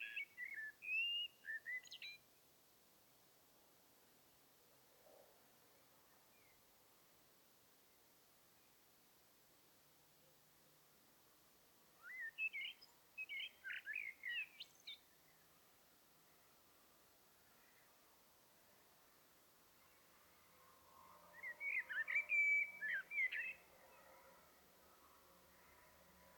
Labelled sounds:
Common Blackbird (Turdus merula)
- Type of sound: song